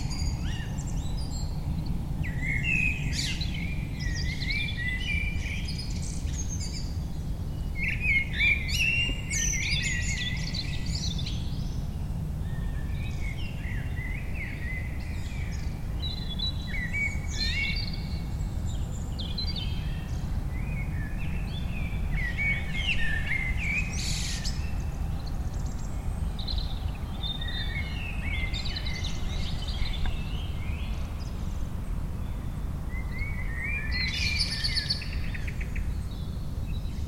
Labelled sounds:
Common Blackbird (Turdus merula)
- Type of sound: song